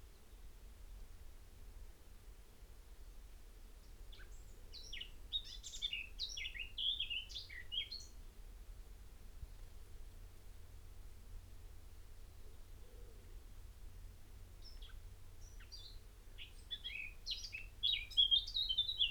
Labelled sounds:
Eurasian Blackcap (Sylvia atricapilla)
- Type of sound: song